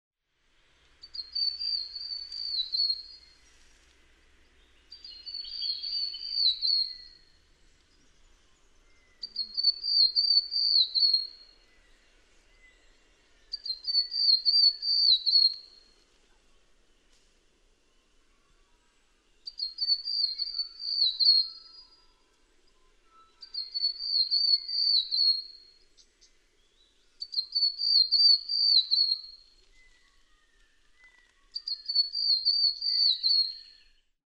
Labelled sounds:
Scarlet Robin (Petroica boodang)
- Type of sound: song
- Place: Dunach Nature Conservation Reserve, Victoria, Australia
- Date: 2023-10-14 08:00